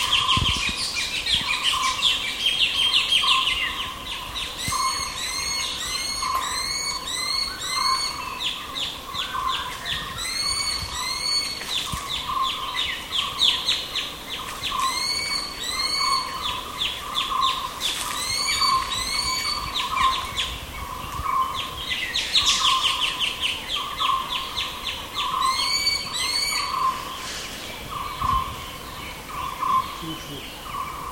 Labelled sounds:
Square-tailed Bulbul (Hypsipetes ganeesa)
- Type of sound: call
- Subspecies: ganeesa
- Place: Bhimashankar, Pune, Maharashtra, India
- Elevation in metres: 950
- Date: 2011-04-02 17:33